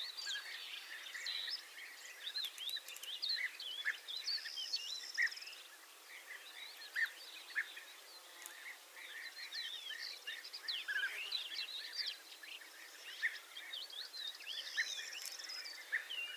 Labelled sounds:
European Bee-eater (Merops apiaster)